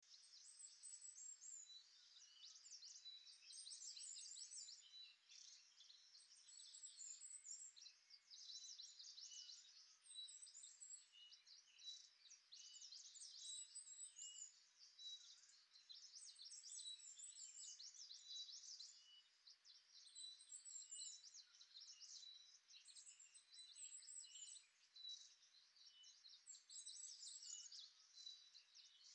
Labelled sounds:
Chestnut-crowned Warbler (Phylloscopus castaniceps)
- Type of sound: song
- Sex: male
- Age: adult
- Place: 木鱼, Hubei Province Shen Nongjia NR, China
- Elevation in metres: 1400
- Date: 2023-05-12 05:38